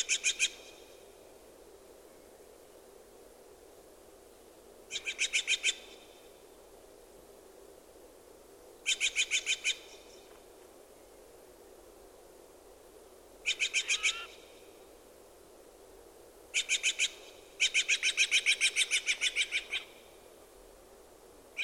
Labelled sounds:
Steller's Jay (Cyanocitta stelleri)
- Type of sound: call